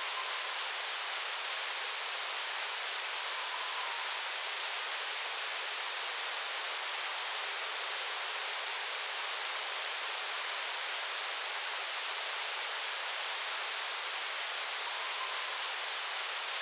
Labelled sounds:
Tawny Owl (Strix aluco)
- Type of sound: song